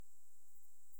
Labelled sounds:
Dark Bush-cricket (Pholidoptera griseoaptera)
- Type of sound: calling song
- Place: Vaals, Vijlen, Groenenweg, Netherlands
- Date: 2017-09-17 00:00